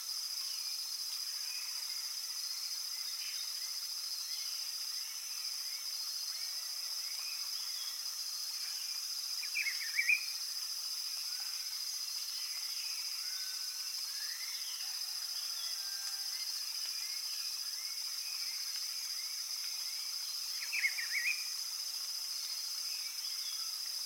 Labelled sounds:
Rufous-browed Peppershrike (Cyclarhis gujanensis)
- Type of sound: song